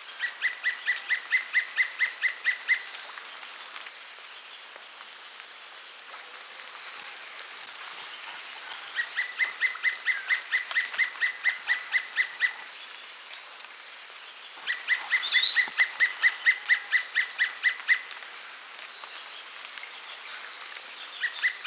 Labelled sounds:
Northern White-fringed Antwren (Formicivora intermedia)
- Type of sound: song